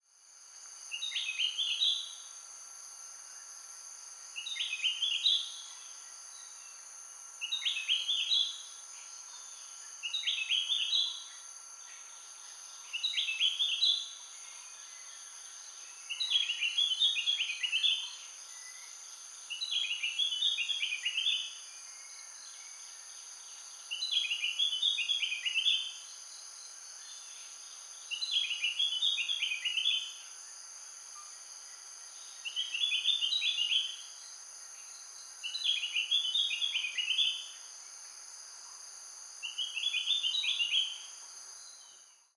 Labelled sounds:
Spectacled Bulbul (Ixodia erythropthalmos)
- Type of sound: song
- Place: Jenut Muda, Taman Negara Pahang, Malaysia
- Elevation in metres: 80
- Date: 2023-08-28 07:30